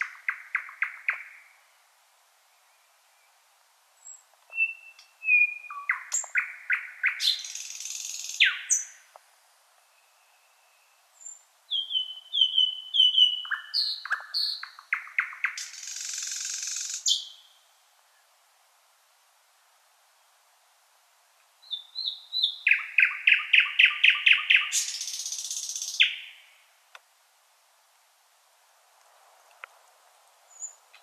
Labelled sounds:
Thrush Nightingale (Luscinia luscinia)
- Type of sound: song